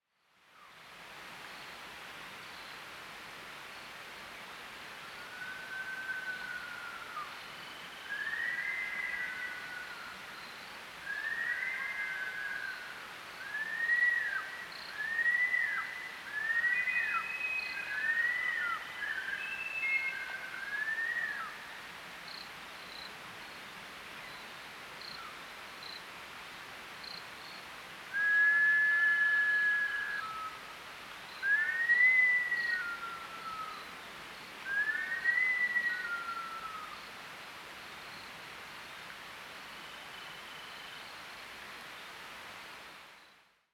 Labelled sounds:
Bush Stone-curlew (Burhinus grallarius)
- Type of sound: song
- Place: Eurimbula, Gladstone Regional, Queensland, Australia
- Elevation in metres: 10
- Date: 2018-09-09 22:00